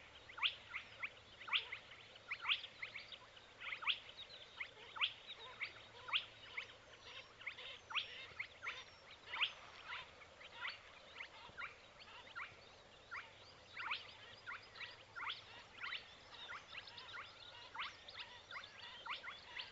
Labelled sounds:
Spotted Crake (Porzana porzana)
- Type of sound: song